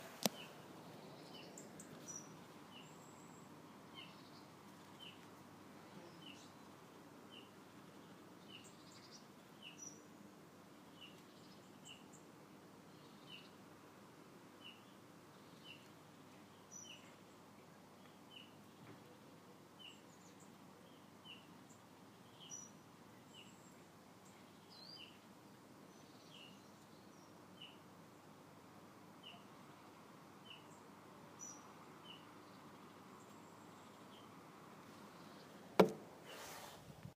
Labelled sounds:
Eurasian Bullfinch (Pyrrhula pyrrhula)
- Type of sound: call
- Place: Durham, County Durham, England, United Kingdom
- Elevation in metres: 80
- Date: 2018-01-17 10:00
- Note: Urban woodland. Family of 6, including four juvenile males and parents